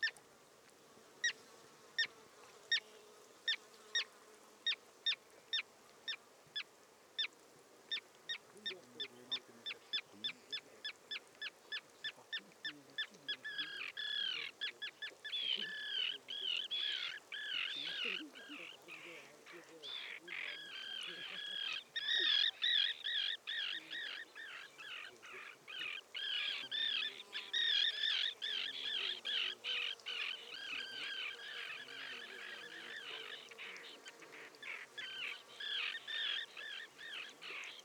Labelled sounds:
Common Tern (Sterna hirundo)